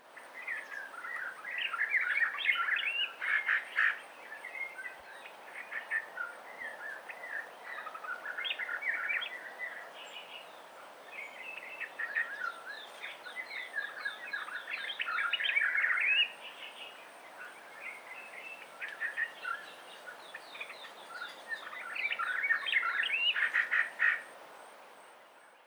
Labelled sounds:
Little Greenbul (Eurillas virens)
- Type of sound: song
- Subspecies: erythroptera
- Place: Kafountine, Bignona, Casamance, Senegal
- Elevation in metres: 2
- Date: 2019-05-17 07:30